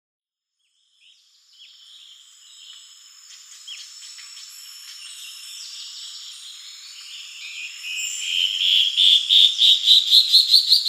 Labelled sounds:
Dusky-throated Antshrike (Thamnomanes ardesiacus)
- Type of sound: song
- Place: Montagne des singes - Kourou, French Guiana
- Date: 2010-05-14 06:44